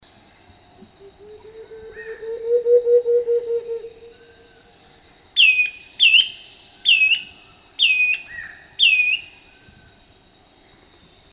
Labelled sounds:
Greenish Schiffornis (Schiffornis virescens)
- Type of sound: Variant of normal song
- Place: Brazil Intervales State Park. Bocanha and Lageado, Brazil
- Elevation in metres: 800
- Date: 2003-10-08 18:15